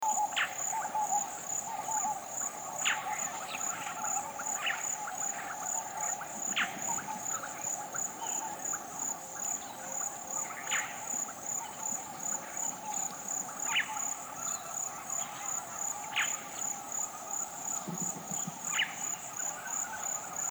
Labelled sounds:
Lesser Blue-eared Starling (Lamprotornis chloropterus)
- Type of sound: call
- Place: Foret de Tambacounda Nord, Senegal
- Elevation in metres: 30
- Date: 2017-11-16 06:00
- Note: Here's another one from Tamba counda forest. Any idea what the chirp is?